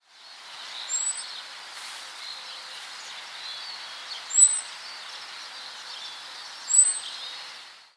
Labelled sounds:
Common Blackbird (Turdus merula)
- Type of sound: call
- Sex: male
- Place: Park Północny (near Tychy), Tychy, śląskie, Poland
- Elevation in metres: 260
- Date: 2019-03-12 08:30
- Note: City park, high pass filter 2400 Hz, ZOOM H1